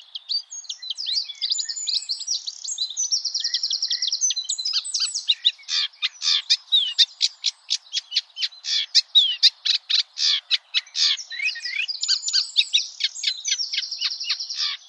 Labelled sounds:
Eurasian Reed Warbler (Acrocephalus scirpaceus)
- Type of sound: song